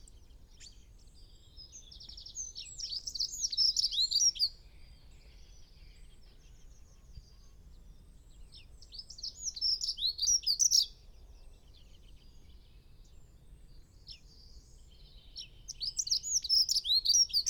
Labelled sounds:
Dunnock (Prunella modularis)
- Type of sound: song
- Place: Ryedale District (near West Heslerton), North Yorkshire, England, United Kingdom
- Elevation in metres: 170
- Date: 2017-03-29 08:03